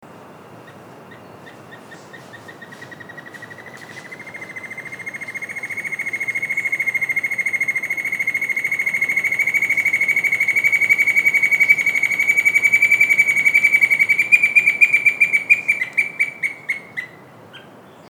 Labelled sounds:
Tyrannine Woodcreeper (Dendrocincla tyrannina)
- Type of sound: song
- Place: Colombia R. N. Rio Blanco, Caldas, Colombia
- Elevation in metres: 2600
- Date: 2007-12-29 08:00